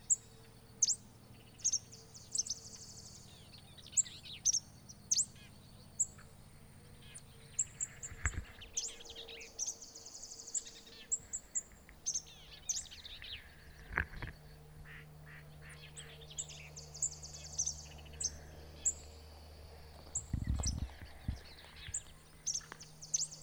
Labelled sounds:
Botteri's Sparrow (Peucaea botterii)
- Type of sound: song